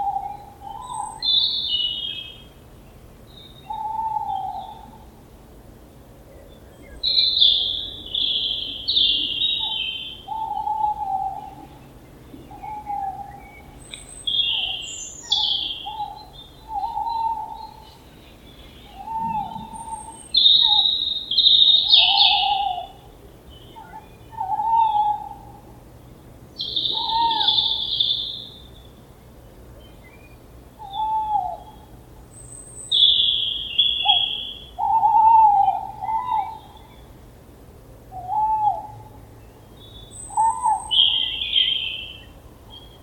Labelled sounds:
Tawny Owl (Strix aluco)
- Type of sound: call